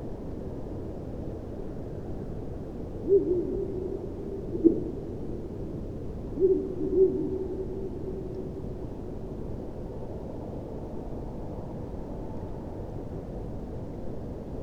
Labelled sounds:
Ural Owl (Strix uralensis)
- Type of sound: song